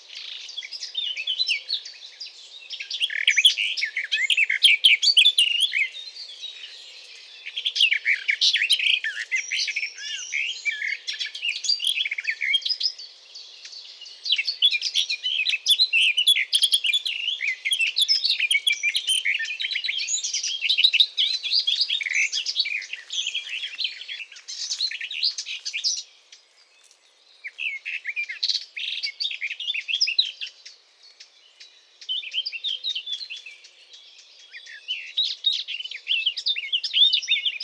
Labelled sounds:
Eurasian Blackcap (Sylvia atricapilla)
- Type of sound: Fast interaction song, song
- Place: Ville-d'Avray, Hauts-de-Seine, Île-de-France, France
- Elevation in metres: 130
- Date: 2020-04-22 07:00